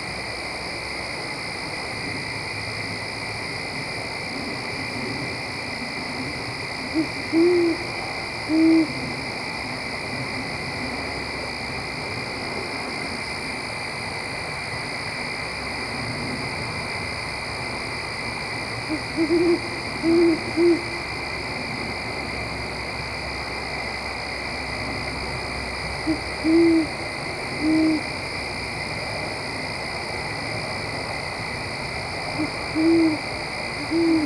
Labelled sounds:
Great Horned Owl (Bubo virginianus)
- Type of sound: call